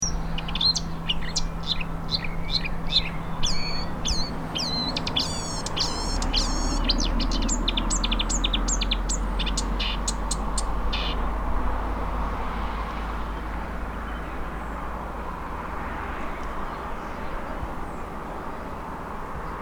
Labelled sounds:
Marsh Warbler (Acrocephalus palustris)
- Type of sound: song
- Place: East Lindsey District (near Dalderby), Lincolnshire, England, United Kingdom
- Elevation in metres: 20
- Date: 2014-05-21 21:00
- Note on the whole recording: bird singing intermittently; Pied Wagtail present in same spot; Exact location of recording has not been entered as potential rare breeding bird but in same river valley